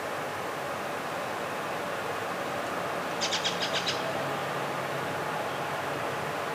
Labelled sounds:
Ring Ouzel (Turdus torquatus)
- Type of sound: flight call, nocturnal flight call
- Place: Montpellier, Hérault, Occitanie, France
- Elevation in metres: 40
- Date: 2024-04-04 00:55